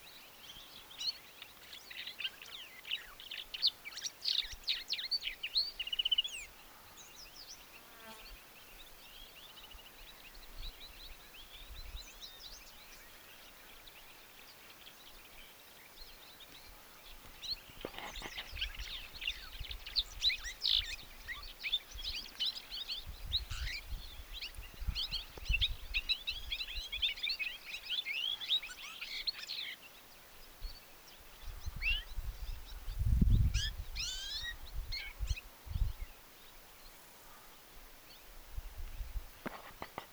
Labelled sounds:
Black-headed Canary (Serinus alario)
- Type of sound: song